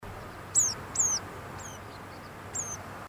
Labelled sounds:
Red-throated Pipit (Anthus cervinus)
- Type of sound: flight call
- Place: Mandria, Paphos, Cyprus
- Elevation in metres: 10
- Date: 2019-11-01 16:00